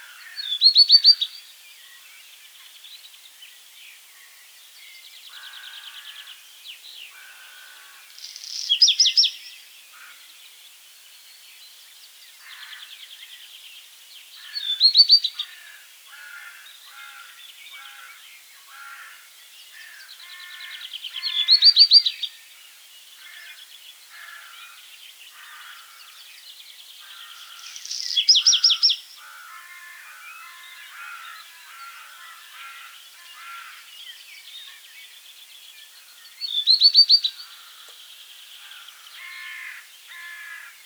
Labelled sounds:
Black Redstart (Phoenicurus ochruros)
- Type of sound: song